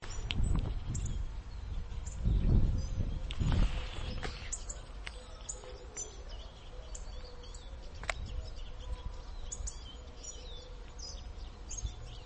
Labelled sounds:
Hawfinch (Coccothraustes coccothraustes)
- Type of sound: call
- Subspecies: coccothraustes
- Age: adult
- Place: Gmina Kęty (near Kęty), Powiat oświęcimski, Małopolskie, Poland
- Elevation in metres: 280
- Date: 2022-02-18 13:30
- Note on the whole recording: single bird on a tree near the blocks